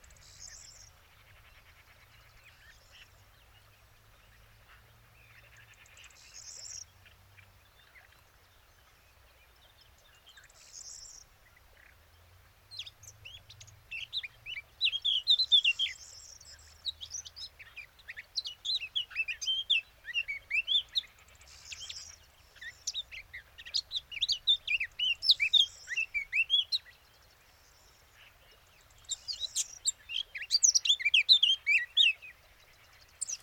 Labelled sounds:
Eurasian Blackcap (Sylvia atricapilla)
- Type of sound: song